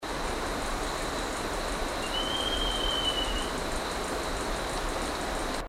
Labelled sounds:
Slaty-crowned Antpitta (Grallaricula nana)
- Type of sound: song
- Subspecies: nana
- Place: Hacienda Las Cruces, area La Ceja-Toche, Mpio Ibague, Tolima, Colombia
- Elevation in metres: 2500
- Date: 1998-06-20 18:00